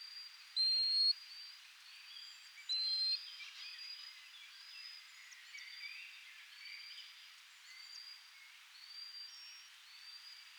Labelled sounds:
Common Sandpiper (Actitis hypoleucos)